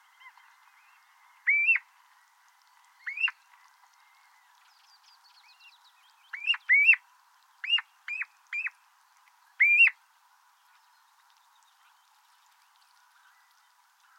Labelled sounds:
Common Ringed Plover (Charadrius hiaticula)
- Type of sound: alarm call, call
- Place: Brensholmen, Tromsø, Norway
- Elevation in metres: 0
- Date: 2016-06-10 06:30
- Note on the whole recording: Zoom H5, Telinga stereo. Pair with at least one chick close to shoreline